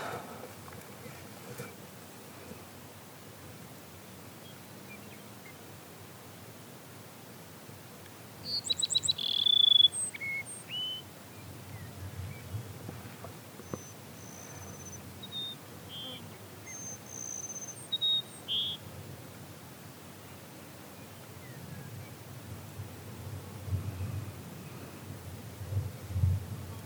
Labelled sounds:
Cassin's Sparrow (Peucaea cassinii)
- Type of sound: song